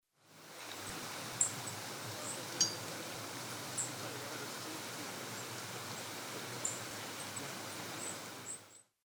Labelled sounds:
Song Thrush (Turdus philomelos)
- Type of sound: call
- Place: Björn, Uppland, Sweden
- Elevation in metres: 0
- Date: 2011-09-11 11:00
- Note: Calls given in flight